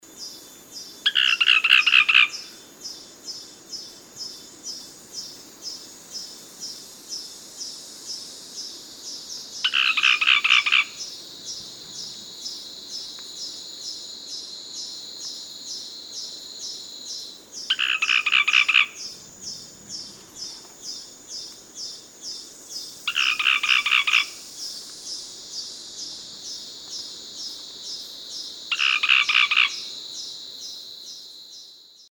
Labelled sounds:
Pernambuco Foliage-gleaner (Automolus lammi)
- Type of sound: song
- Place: Estação Ecológica de Murici, Alagoas, Brazil
- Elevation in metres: 550
- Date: 2004-03-20 14:44
- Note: Humid forest. After playback